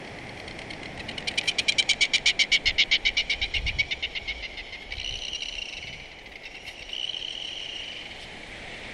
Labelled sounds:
Red-billed Tropicbird (Phaethon aethereus)
- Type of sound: flight call
- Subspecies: mesonauta
- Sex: female, male
- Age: adult
- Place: Tarrafal de Monte Trigo, Porto Novo, Cape Verde
- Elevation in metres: 50
- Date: 2024-02-01 16:00
- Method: in the hand
- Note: Filtrage du ressac des vagues à environ 60m avec avec Audacity par réjection de bande (-15dB) à 1.25 kHz. Plage avec faible niveau de houle bordée d'une falaise où les couples nichent. Présence de 3 couples au total tournoyant parfois ensemble. Vol principalement en couple à environ 20m du sol. Cri en vol principalement à mon survol